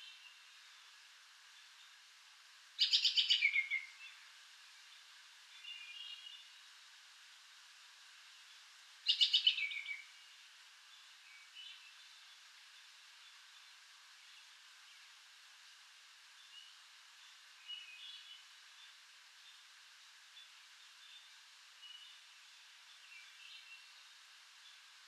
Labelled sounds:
American Robin (Turdus migratorius)
- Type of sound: call